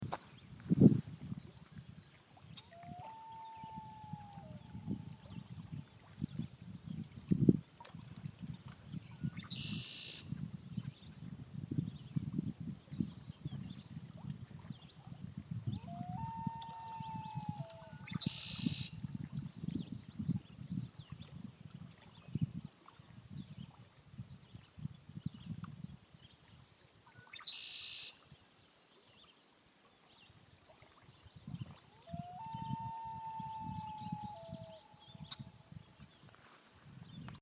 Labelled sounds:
Common Loon (Gavia immer)
- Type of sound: song
- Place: Little Tupper Lake, Hamilton County, New York, United States
- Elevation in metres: 500
- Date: 2015-07-12 08:00